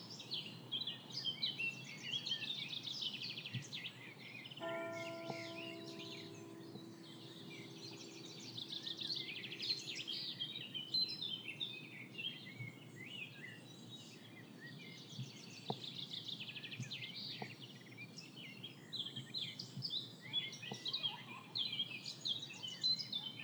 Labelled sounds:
Eurasian Blackcap (Sylvia atricapilla)